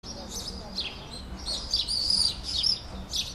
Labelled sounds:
Common Swift (Apus apus)
- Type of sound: flight call
- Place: sevilla, andalucía, Spain
- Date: 2014-05-12
- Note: Recorded in a litle street with houses. Grabado en una calle estrecha con pequeñas casas provistas de tejado